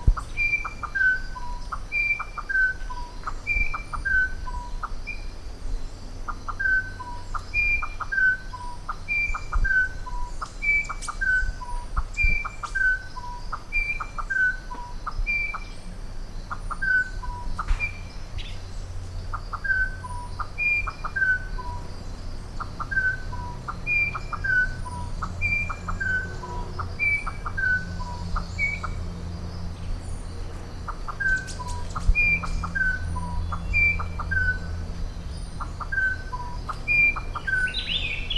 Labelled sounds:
Song Wren (Cyphorhinus phaeocephalus)
- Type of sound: song